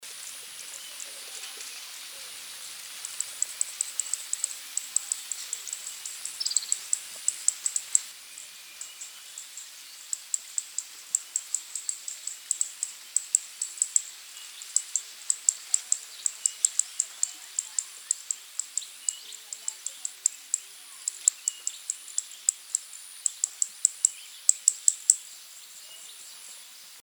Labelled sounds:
Zitting Cisticola (Cisticola juncidis)
- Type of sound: song
- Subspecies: malaya
- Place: Bawolato, Nias Regency, North Sumatra, Indonesia
- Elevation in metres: 10
- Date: 2019-08-29 11:14
- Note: Circular flight with up and downs, landing in a bush or occasionally in a tree